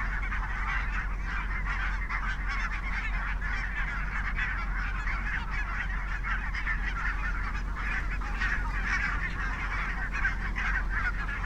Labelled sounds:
Barnacle Goose (Branta leucopsis)